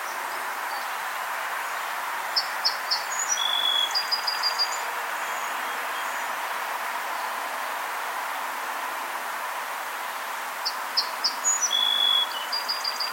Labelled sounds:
Song Sparrow (Melospiza melodia)
- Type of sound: song